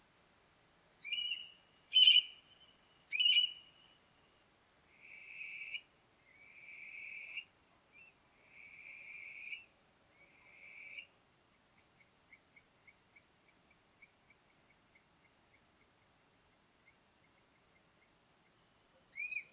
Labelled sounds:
Eurasian Stone-curlew (Burhinus oedicnemus)
- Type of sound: alarm call, call, song, subsong
- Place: Majorca (near Inca), Illes Balears, Illes Balears, Spain
- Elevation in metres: 140
- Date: 2020-09-03 03:00